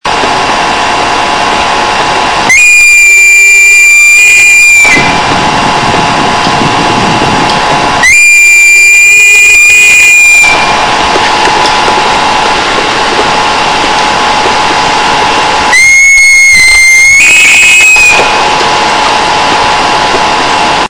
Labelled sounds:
Great Black Hawk (Buteogallus urubitinga)
- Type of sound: song
- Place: La Dorada, Caldas, Colombia
- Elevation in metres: 220
- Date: 2010-04-27 07:00